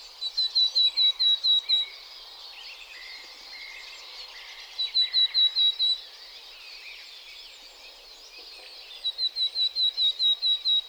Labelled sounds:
Willow Tit (Poecile montanus)
- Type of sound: song